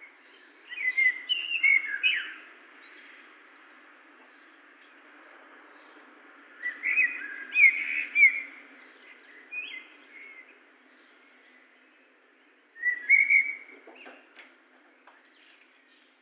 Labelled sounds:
Common Blackbird (Turdus merula)
- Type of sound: song